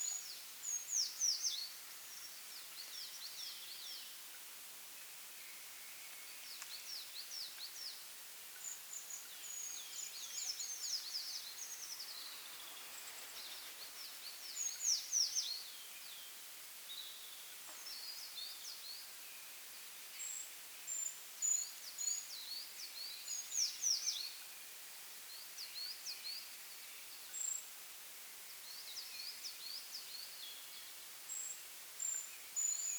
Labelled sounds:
Hazel Grouse (Tetrastes bonasia)
- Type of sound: song